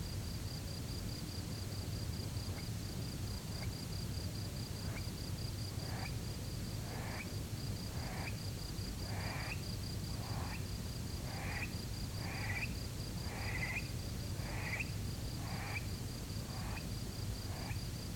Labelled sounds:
Eurasian Stone-curlew (Burhinus oedicnemus)
- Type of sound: song